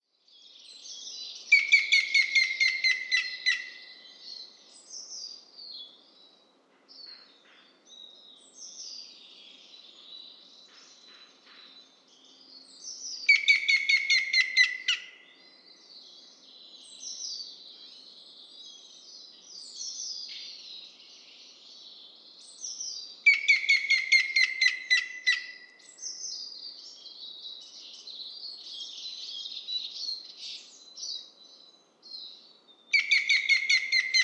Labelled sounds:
Grey-headed Woodpecker (Picus canus)
- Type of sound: song
- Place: Baggböle, Umeå, Västerbottens län, Sweden
- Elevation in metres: 10
- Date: 2022-03-31 09:00